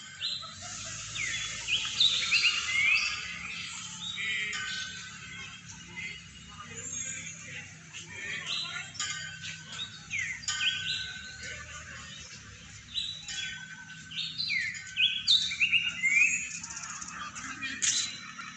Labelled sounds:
Olivaceous Saltator (Saltator olivascens)
- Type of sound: song
- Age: adult
- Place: Taratara, Venezuela
- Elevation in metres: 40
- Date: 2022-02-28 08:00